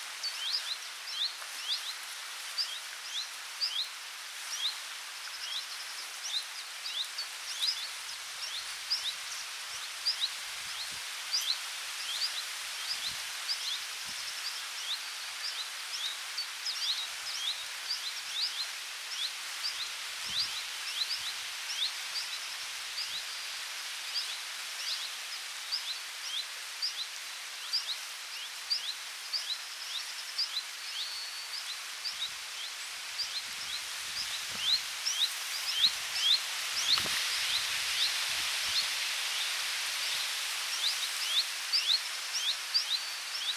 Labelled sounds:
Common Chiffchaff (Phylloscopus collybita)